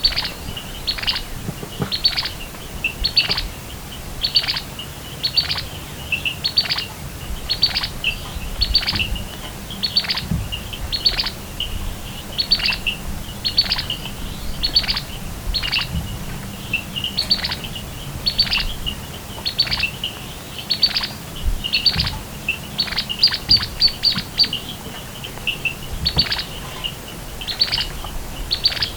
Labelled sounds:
White-throated Tyrannulet (Mecocerculus leucophrys)
- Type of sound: dawn song